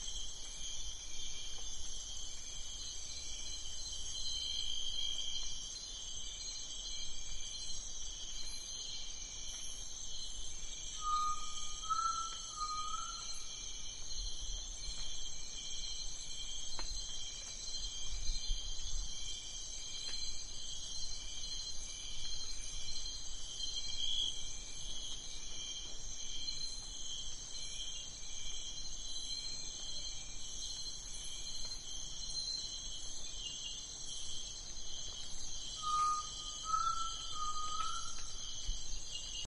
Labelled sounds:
Undulated Tinamou (Crypturellus undulatus)
- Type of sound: song